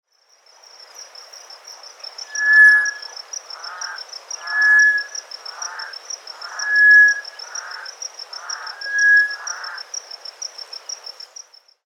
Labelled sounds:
Tropical Boubou (Laniarius major)
- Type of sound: song
- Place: Mutinondo Wilderness area, Northern Province, Zambia
- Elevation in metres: 1500
- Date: 2020-12-06